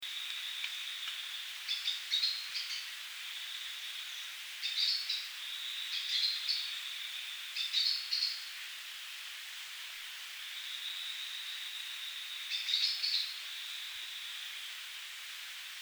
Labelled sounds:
Fork-tailed Tody-Tyrant (Hemitriccus furcatus)
- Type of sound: call
- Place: Santa Maria Madalena, Rio de Janeiro, Brazil
- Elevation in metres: 900
- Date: 2019-04-21 08:47